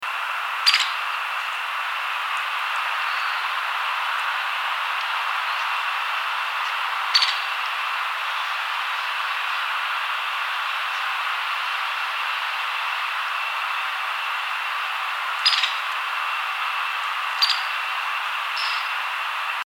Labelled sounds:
White-headed Woodpecker (Leuconotopicus albolarvatus)
- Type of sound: call
- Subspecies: gravirostris
- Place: Mt Pinos, Ventura County, California, United States
- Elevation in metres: 2500
- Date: 2015-05-05 13:53